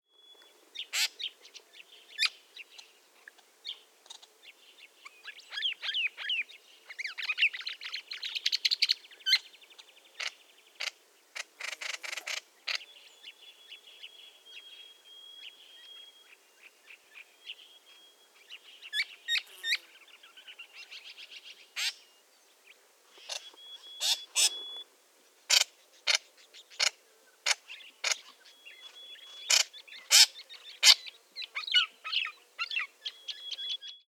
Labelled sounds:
Masked Woodswallow (Artamus personatus)
- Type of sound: call, imitation, song
- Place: White Cliffs, Central Darling Shire Council, New South Wales, Australia
- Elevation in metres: 160
- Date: 2020-08-24 08:30
- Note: Includes mimicry of Ground Cuckooshrike at 0:05